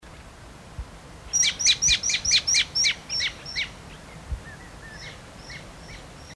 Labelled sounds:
Great Thrush (Turdus fuscater)
- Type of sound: call
- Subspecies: quindio
- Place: Finca Indostan, sobre Vereda La Cascada, Anzoategui, Tolima, Colombia
- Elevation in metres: 3500
- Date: 1999-08-12 07:00